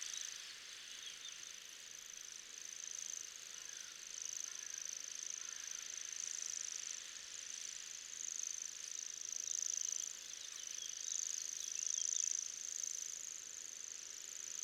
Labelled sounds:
Common Grasshopper Warbler (Locustella naevia)
- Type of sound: song